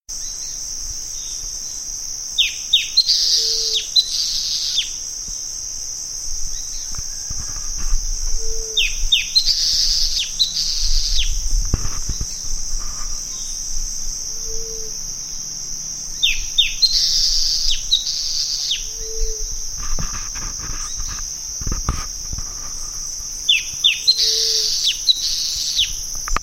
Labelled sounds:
Santa Marta Antbird (Drymophila hellmayri)
- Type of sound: song
- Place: South of Minca, Magdalena, Colombia
- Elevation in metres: 1200
- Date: 2017-07-02 09:00